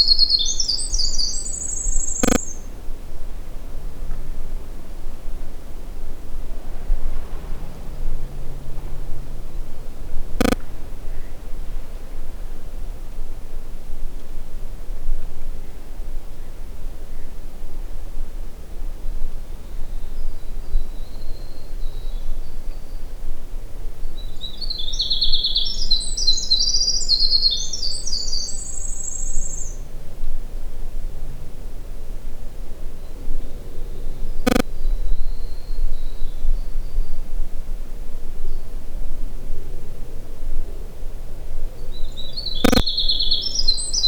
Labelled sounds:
Winter Wren (Troglodytes hiemalis)
- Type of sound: song